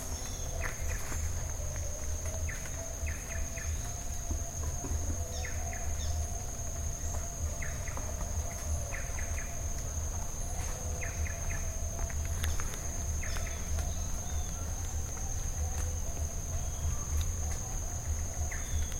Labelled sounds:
Grey-crowned Flatbill (Tolmomyias poliocephalus)
- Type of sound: song